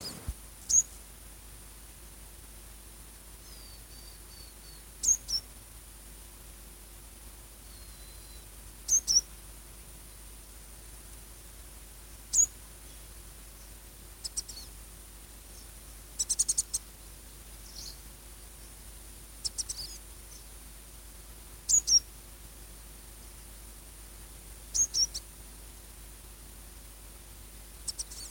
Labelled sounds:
Purple-rumped Sunbird (Leptocoma zeylonica)
- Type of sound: call, song
- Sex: female, male
- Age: adult
- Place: Chennai, Kanchipuram, Tamil Nadu, India
- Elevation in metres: 0
- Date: 2020-10-10 08:00